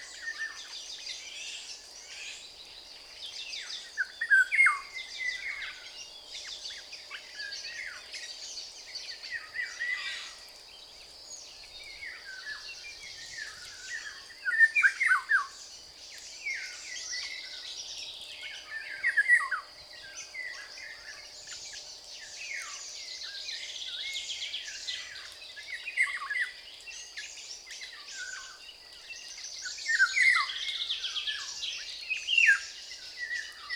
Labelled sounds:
Eurasian Golden Oriole (Oriolus oriolus)